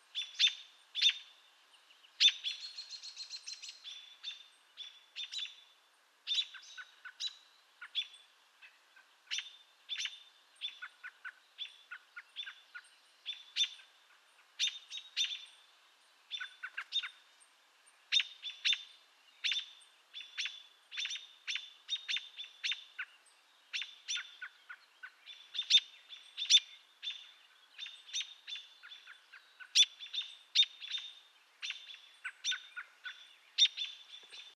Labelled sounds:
American Robin (Turdus migratorius)
- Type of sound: alarm call